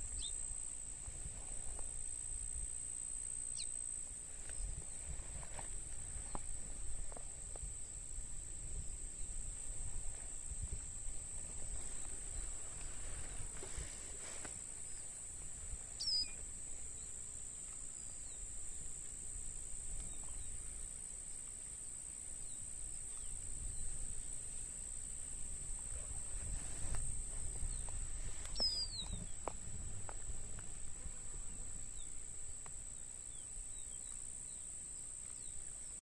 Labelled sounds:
Rufous-rumped Seedeater (Sporophila hypochroma)
- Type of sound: song